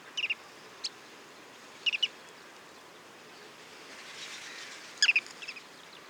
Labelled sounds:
Ruddy Turnstone (Arenaria interpres)
- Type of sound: call, flight call
- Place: Lège-Cap-Ferret, Gironde, Nouvelle-Aquitaine, France
- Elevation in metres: 10
- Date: 2019-10-21 09:00